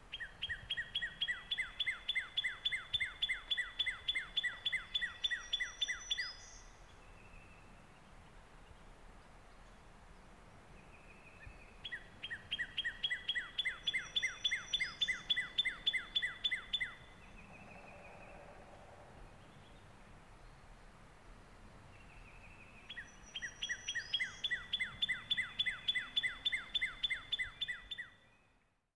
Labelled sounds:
Northern Cardinal (Cardinalis cardinalis)
- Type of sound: song